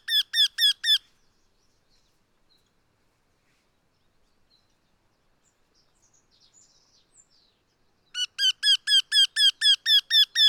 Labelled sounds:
Eurasian Wryneck (Jynx torquilla)
- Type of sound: song